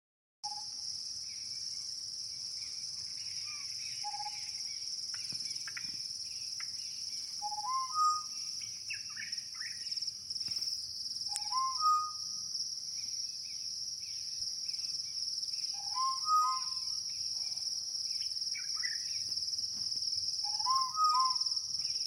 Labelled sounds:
Tropical Boubou (Laniarius major)
- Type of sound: call
- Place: Malewa, Naivasha, Nakuru County, Kenya
- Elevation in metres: 1900
- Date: 2020-02-28 18:36
- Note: hello, I registered this exchange between two birds : one note, one bird ! very quick exchange. Does someone know what is the species of these birds ? It was not possible to take a picture without stress them. Thanks a lot in advance